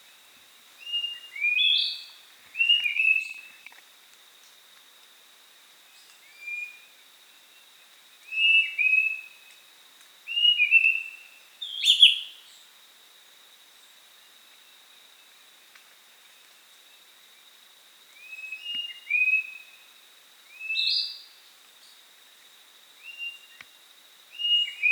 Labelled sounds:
Rusty-breasted Cuckoo (Cacomantis sepulcralis)
- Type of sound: song